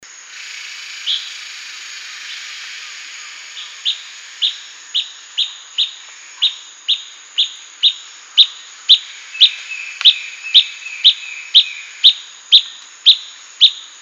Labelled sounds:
White-throated Pewee (Contopus albogularis)
- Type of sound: song
- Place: access rd to Brownsweg summit and HQ, Brokopondo District, Suriname
- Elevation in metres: 460
- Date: 2019-08-06 06:59
- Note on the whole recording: Presumably same individual as in XC520033, after some 5 min of silence, re-appaered and now closer to microphone